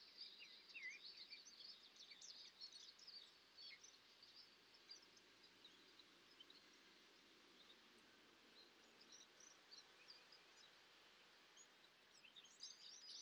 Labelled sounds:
Eurasian Siskin (Spinus spinus)
- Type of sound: song